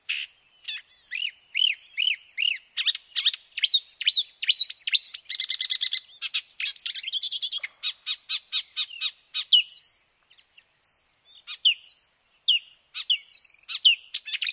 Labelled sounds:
Marsh Warbler (Acrocephalus palustris)